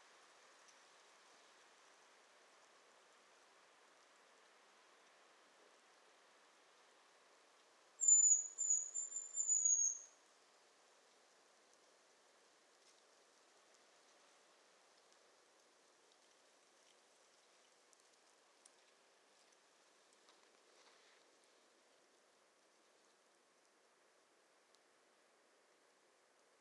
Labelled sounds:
Hazel Grouse (Tetrastes bonasia)
- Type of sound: song